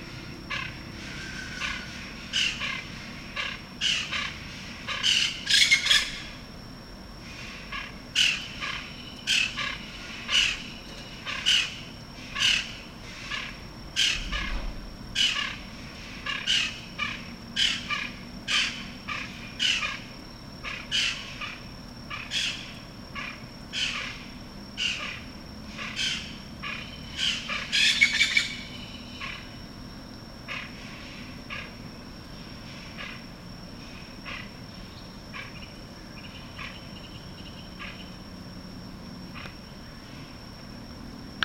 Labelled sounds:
Plain Chachalaca (Ortalis vetula)
- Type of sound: call